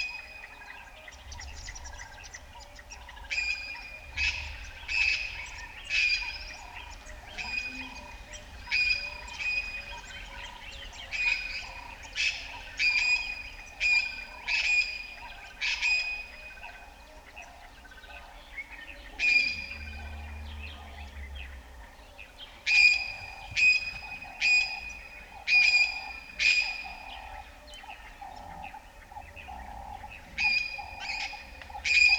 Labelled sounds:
Brown-necked Parrot (Poicephalus fuscicollis)
- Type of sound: call